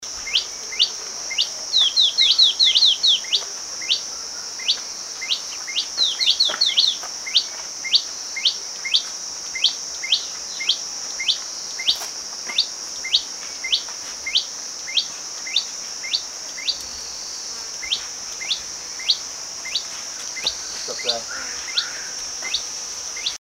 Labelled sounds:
Common Tailorbird (Orthotomus sutorius)
- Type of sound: call
- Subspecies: patia
- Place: Road above Kungarapten, Bhutan
- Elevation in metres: 1900
- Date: 2012-11-10 11:30
- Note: Two birds near a village in open woodland next to the road